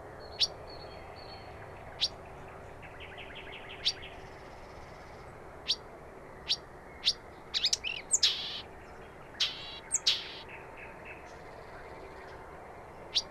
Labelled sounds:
Marsh Warbler (Acrocephalus palustris)
- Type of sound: song